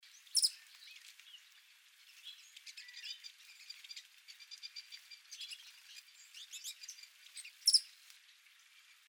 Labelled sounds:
Blue-throated Mountaingem (Lampornis clemenciae)
- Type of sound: call
- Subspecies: bessophilus
- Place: Portal, Arizona, United States
- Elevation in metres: 1400
- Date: 2009-04-25 08:37
- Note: sweet chirp chase call, doubled